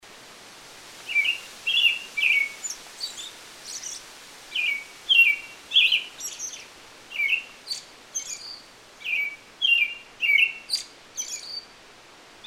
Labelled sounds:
American Robin (Turdus migratorius)
- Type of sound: song
- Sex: male
- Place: Cedar Point County Park, Long Island, New York, United States
- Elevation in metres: 0
- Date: 2014-08-08 05:30
- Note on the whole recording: habitat: mixed forest near a shore line